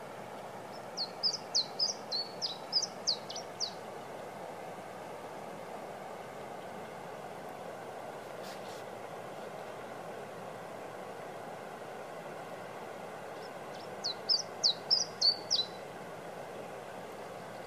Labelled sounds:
Mountain Chiffchaff (Phylloscopus sindianus)
- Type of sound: song
- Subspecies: lorenzii
- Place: Stepantsminda, Mtskheta-Mtianeti, Georgia
- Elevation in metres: 1900
- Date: 2017-05-15 09:30